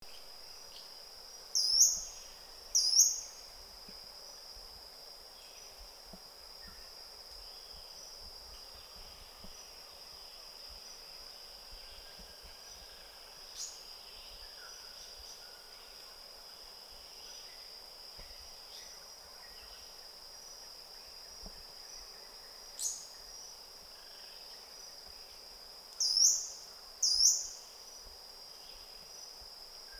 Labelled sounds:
Ochre-lored Flatbill (Tolmomyias flaviventris)
- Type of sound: song
- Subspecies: flaviventris
- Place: Sucupira - Santa Cruz Cabrália, Bahia, Brazil
- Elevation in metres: 80
- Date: 2013-10-16 07:00
- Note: FCF01089 - Fonoteca Casa da Floresta